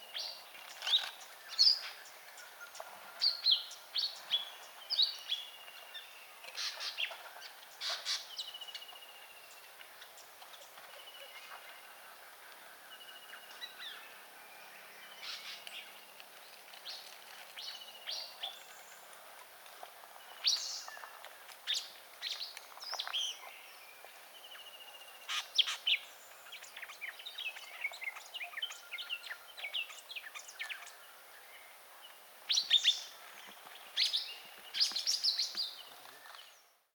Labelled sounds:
Jerdon's Leafbird (Chloropsis jerdoni)
- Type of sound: call